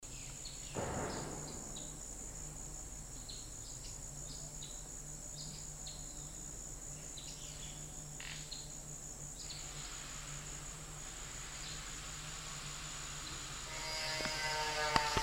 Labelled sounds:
White-collared Manakin (Manacus candei)
- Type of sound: drumming
- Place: Lancetilla Botanical Gardens (Tela), Honduras
- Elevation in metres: 30
- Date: 2016-02-04 15:00